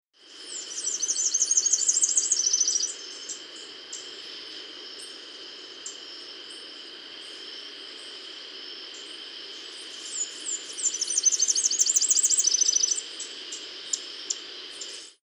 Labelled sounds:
Tropical Parula (Setophaga pitiayumi)
- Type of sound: song
- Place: area around Kiri lodge near Tapantí NP, Cartago, Costa Rica
- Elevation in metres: 1200
- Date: 2010-03-15 17:30
- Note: (Background: Bananaquit)